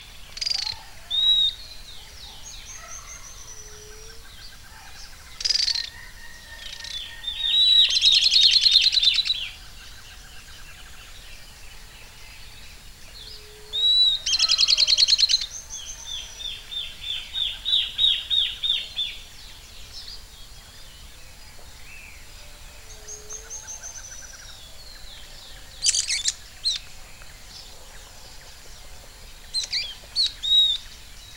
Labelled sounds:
Southern Beardless Tyrannulet (Camptostoma obsoletum)
- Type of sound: call, song
- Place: Boa Nova dry area, Bahia, Brazil
- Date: 2004-02-04 05:45
- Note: ID certainty 90%. (Archiv. tape 306 side B track 12 seq. A)